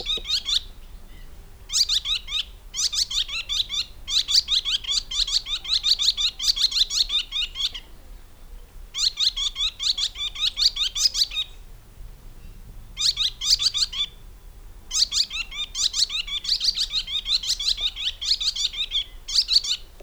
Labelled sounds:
Taiwan Yuhina (Yuhina brunneiceps)
- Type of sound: call
- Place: Dasyueshan road, Heping District, Taiwan
- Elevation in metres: 1500
- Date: 2015-03-30 10:00
- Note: Road 210, KM35